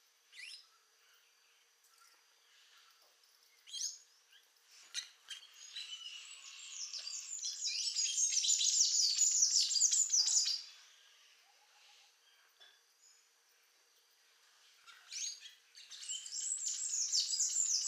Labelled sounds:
Palm Tanager (Thraupis palmarum)